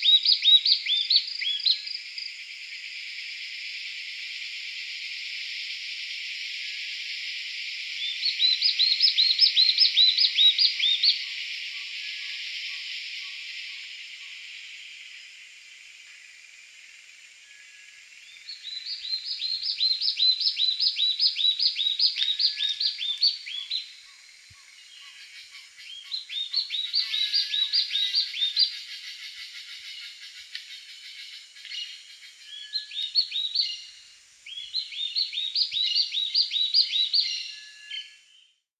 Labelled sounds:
Spot-backed Antbird (Hylophylax naevius)
- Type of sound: song